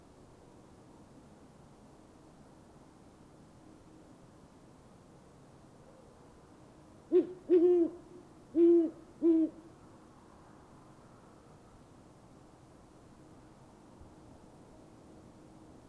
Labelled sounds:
Great Horned Owl (Bubo virginianus)
- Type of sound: song
- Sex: male
- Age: adult
- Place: Long Island (near Northport), Suffolk County, New York, United States
- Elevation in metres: 30
- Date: 2019-12-08 23:30
- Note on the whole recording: GHOW giving male-hoots from atop Chestnut Oak in residential wooded area from approx 20 m. Some amplification done, but no shortening of intervals between vocalizations